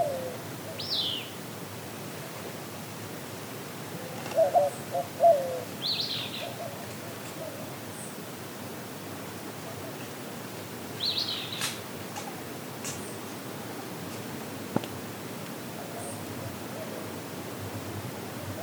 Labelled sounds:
Caribbean Elaenia (Elaenia martinica)
- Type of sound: song